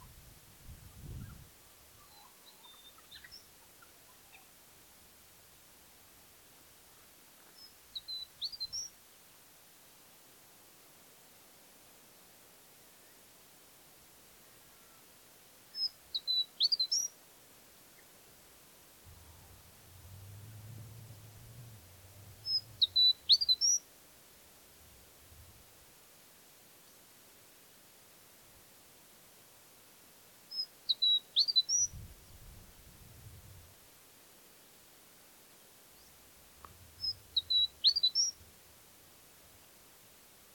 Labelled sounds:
Western Bristlebird (Dasyornis longirostris)
- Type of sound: song
- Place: Arpenteur Nature Reserve, Cheynes Beach, Western Australia, Australia
- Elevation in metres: 30
- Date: 2024-01-24 07:30
- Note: A bird calling from heath near a fire trail. Clip was edited using audacity to reduce background noise